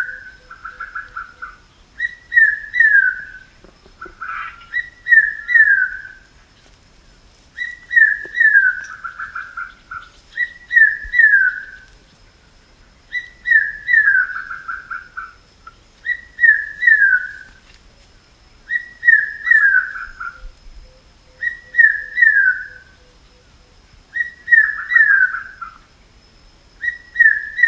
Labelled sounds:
Olive Long-tailed Cuckoo (Cercococcyx olivinus)
- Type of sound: song